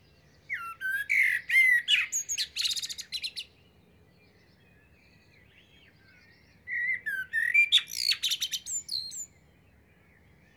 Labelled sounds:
Common Blackbird (Turdus merula)
- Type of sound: song